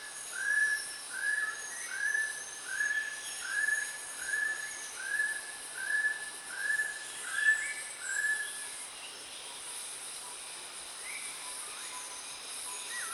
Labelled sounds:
Malayan Partridge (Arborophila campbelli)
- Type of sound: song